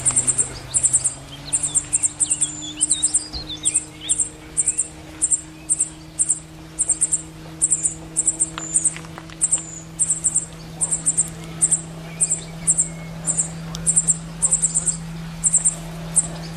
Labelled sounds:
Cirl Bunting (Emberiza cirlus)
- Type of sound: begging call
- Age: juvenile
- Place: Paimpol, Côtes-d'Armor, Bretagne, France
- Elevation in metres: 10
- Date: 2020-06-24 12:00